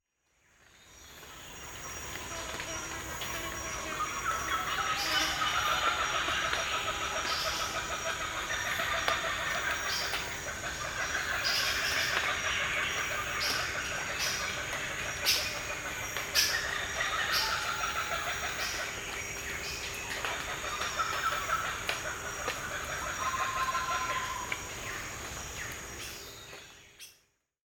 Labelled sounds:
Oriental Pied Hornbill (Anthracoceros albirostris)
- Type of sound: call
- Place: Lower Kinabatangan River, Sabah, Borneo, Malaysia
- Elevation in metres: 10
- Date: 2012-11-14 08:30